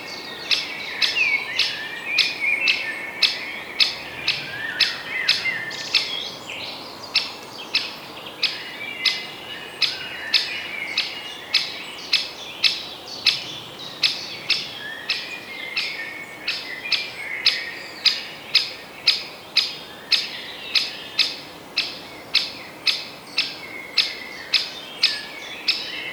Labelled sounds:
Great Spotted Woodpecker (Dendrocopos major)
- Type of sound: call